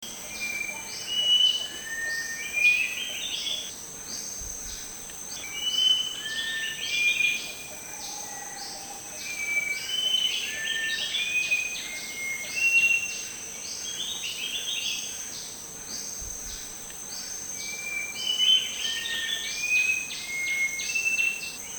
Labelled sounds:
Sooty-capped Babbler (Malacopteron affine)
- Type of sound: song
- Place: Gunung Mulu NP, Sarawak, Borneo, Malaysia
- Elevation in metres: 120
- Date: 2017-12-22 09:30